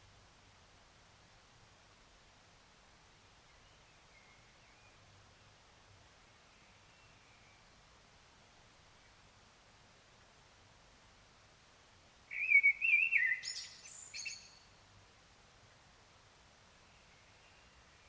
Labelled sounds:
Common Blackbird (Turdus merula)
- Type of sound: song